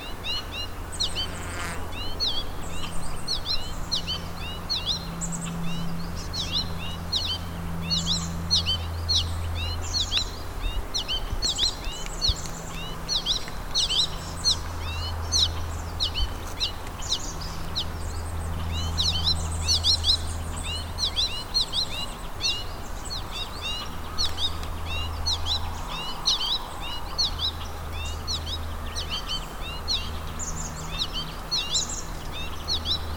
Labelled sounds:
American Goldfinch (Spinus tristis)
- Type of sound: call